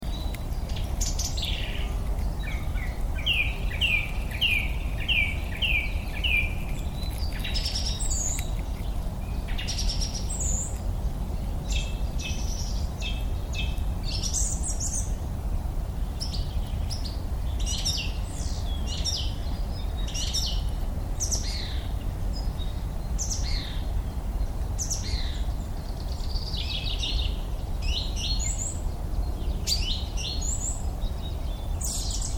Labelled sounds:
Song Thrush (Turdus philomelos)
- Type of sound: song
- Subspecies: philomelos
- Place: Crassy, Divonne, Ain, France
- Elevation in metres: 460
- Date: 2012-03-17 10:30